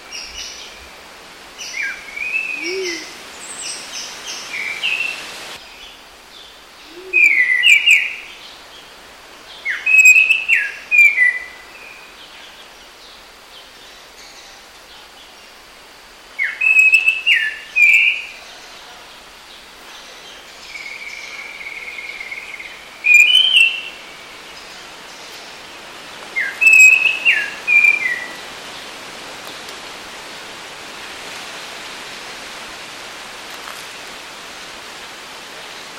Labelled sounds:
Orange-sided Thrush (Geokichla peronii)
- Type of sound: song